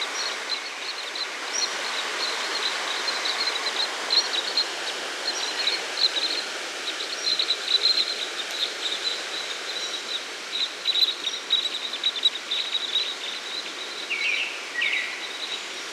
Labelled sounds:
Red Crossbill (Loxia curvirostra)
- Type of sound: flight call
- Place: Road to Teplie Ozera, Irkutsk Oblast, Russian Federation
- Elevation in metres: 480
- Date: 2019-06-20 05:00